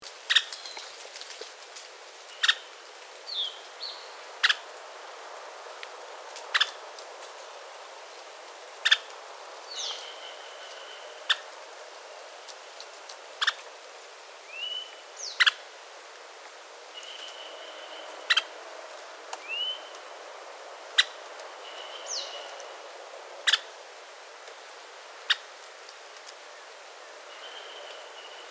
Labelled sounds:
Scarlet-backed Woodpecker (Veniliornis callonotus)
- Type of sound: call, tapping
- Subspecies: major
- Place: Jorupe reserve, east of Macará, Loja, Ecuador
- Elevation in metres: 600
- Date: 2007-12-17 10:30